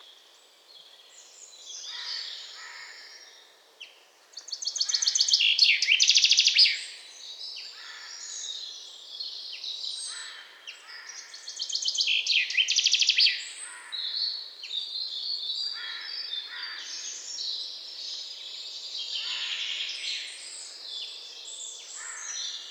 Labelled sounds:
Eurasian Jay (Garrulus glandarius)
- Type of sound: call